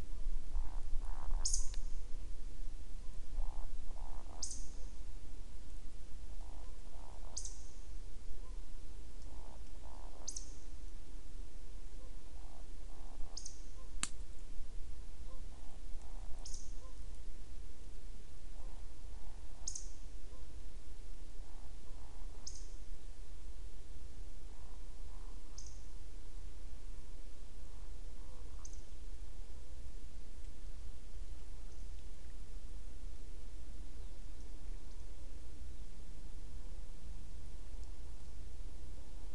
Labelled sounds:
Eurasian Woodcock (Scolopax rusticola)